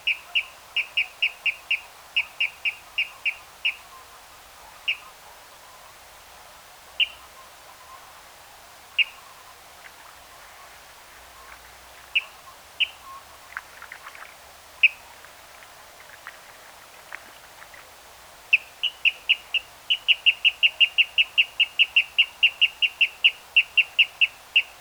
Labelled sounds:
Water Rail (Rallus aquaticus)
- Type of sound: song